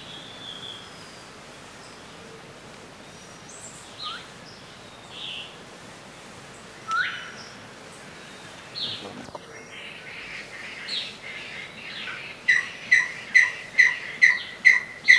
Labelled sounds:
Rufous-necked Wood Rail (Aramides axillaris)
- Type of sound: song